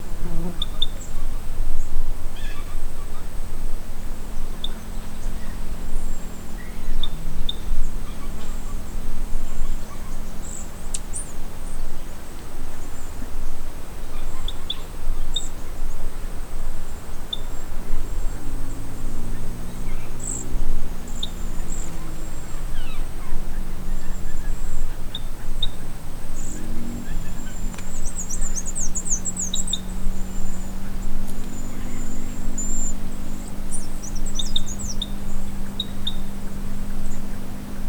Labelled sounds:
Purple Finch (Haemorhous purpureus)
- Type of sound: call
- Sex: female
- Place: Peninsula Point, Bay de Noc Township (near Rapid River), Delta County, Michigan, United States
- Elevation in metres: 180
- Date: 2022-08-04 08:30
- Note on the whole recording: Unmodified recording. "Tip" call per Nathan Pieplow; sharp almost metallic sound. Bird was in same White Cedar tree as a Black and White Warbler, whose song will also be submitted to Xeno-Canto, and recording of both was made from under the tree. Bird was not seen until it flew out of the tree at the end of the recording. In flight it was brown with no hint of red